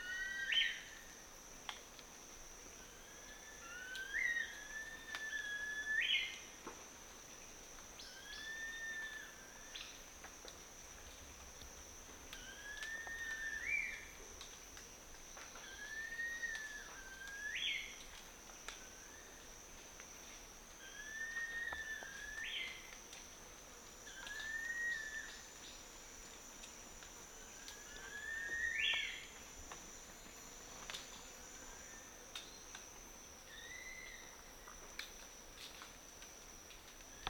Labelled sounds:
Rufous-tailed Flatbill (Ramphotrigon ruficauda)